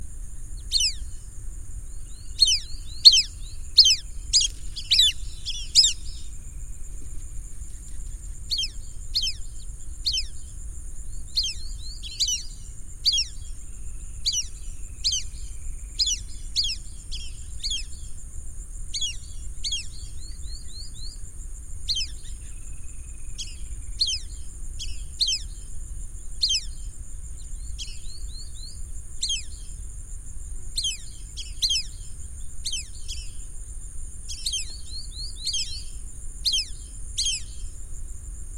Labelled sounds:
Black-bellied Whistling Duck (Dendrocygna autumnalis)
- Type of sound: alarm call
- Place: Minatitlan, refineria de SAnta Alejandrina, Veracruz, Mexico
- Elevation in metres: 40
- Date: 2013-09-16 11:30
- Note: a couple alarming, I am close to 6 or 7 chicks hide in the mudflats